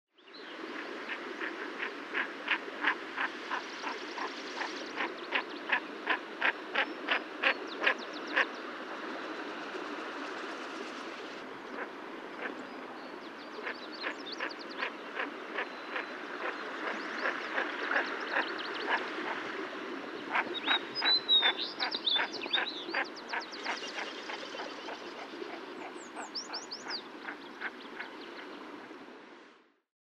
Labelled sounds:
Red-breasted Merganser (Mergus serrator)
- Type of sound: flight call
- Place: Teller road, Nome, Alaska, United States
- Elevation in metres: 10
- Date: 2016-06-01 08:00